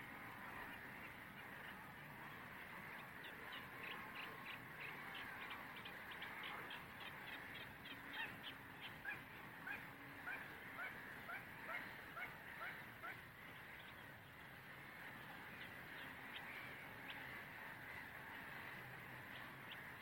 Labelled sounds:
Little Crake (Zapornia parva)
- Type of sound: song